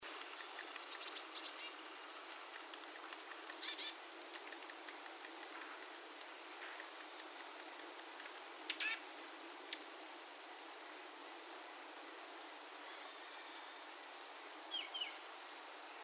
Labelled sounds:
Tufted Titmouse (Baeolophus bicolor)
- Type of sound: call
- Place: Woodland, Burlington County, New Jersey, United States
- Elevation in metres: 30
- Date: 2008-01-05 09:00
- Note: high-pitched calls